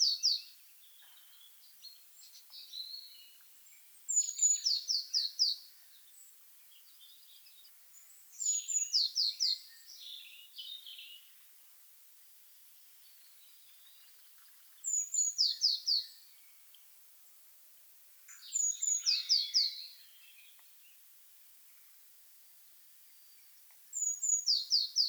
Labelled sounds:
Eurasian Blue Tit (Cyanistes caeruleus)
- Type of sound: song